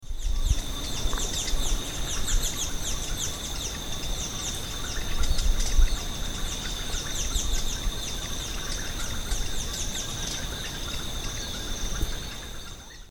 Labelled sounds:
Black-and-white Mannikin (Spermestes bicolor)
- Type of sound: call
- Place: Forêt d'Ebogo, Nyong-et-So, Cameroon
- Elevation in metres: 650
- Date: 2012-12-16 11:30
- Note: Several birds in a field, calling excitedly - alarm call? An Olive-bellied Sunbird also calls in the background (same bird as in XC115028). Probably nominate ssp, here